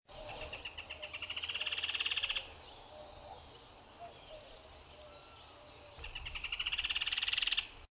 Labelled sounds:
Rufous Hornero (Furnarius rufus)
- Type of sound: call
- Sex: female
- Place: Estancia La Candelaria, Buenos Aires, Argentina
- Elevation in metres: 30
- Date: 1978-09-23 09:30
- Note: Calls of a banded female hornero near its new nest